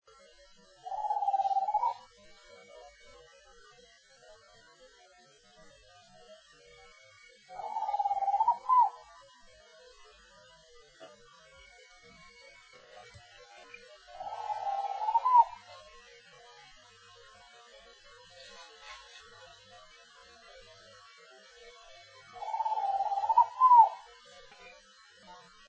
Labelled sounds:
Tropical Screech Owl (Megascops choliba)
- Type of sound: song
- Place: Reserva estricta Quebrada de las higueritas, Argentina
- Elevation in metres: 650
- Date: 1998-07-11 20:00